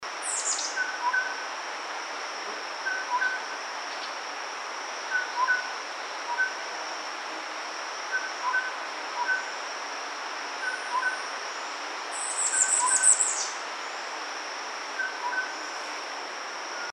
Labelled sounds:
Philippine Oriole (Oriolus steerii)
- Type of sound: song
- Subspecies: samarensis
- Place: Ulot River, Paranas, Samar National Park, Eastern Visayas, Philippines
- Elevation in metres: 140
- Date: 2020-02-25 15:20